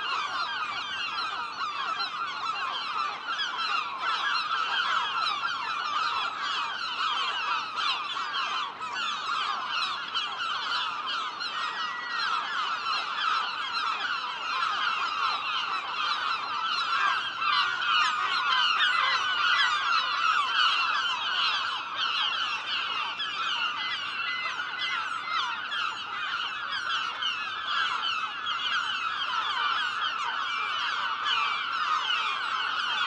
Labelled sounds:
European Herring Gull (Larus argentatus)
- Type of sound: call